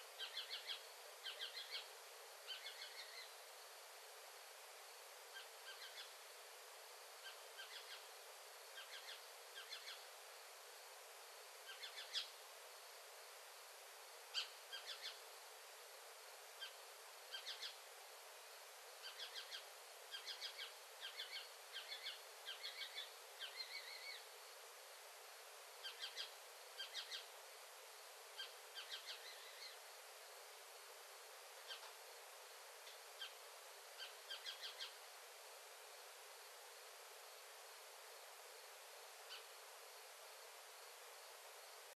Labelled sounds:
Little Owl (Athene noctua)
- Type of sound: call